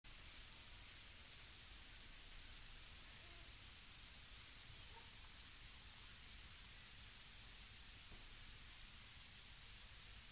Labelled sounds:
Zitting Cisticola (Cisticola juncidis)
- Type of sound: call, song
- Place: brazo del este, sevilla, andalucía, Spain
- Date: 2016-08-13